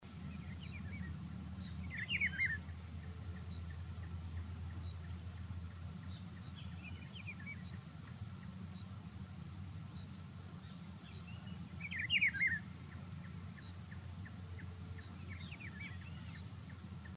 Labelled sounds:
Rufous-browed Peppershrike (Cyclarhis gujanensis)
- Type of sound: song
- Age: adult
- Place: Ilha do Lisboa, Mundaú Lagoon, Maceió, Alagoas, Brazil
- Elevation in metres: 0
- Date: 2021-05-05 08:30